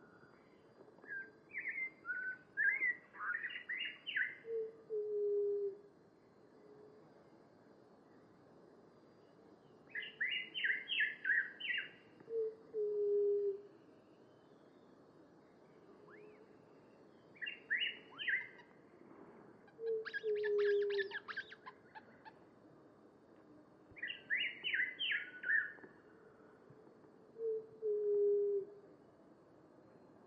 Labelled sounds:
White-tipped Dove (Leptotila verreauxi)
- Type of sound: song